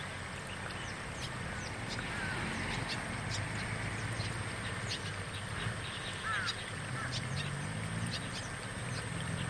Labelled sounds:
Pacific Swallow (Hirundo tahitica)
- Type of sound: call
- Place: Kin, Okinawa, Japan
- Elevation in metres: 10
- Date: 2014-09-01 07:00
- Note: calls from perched birds on wire. exact location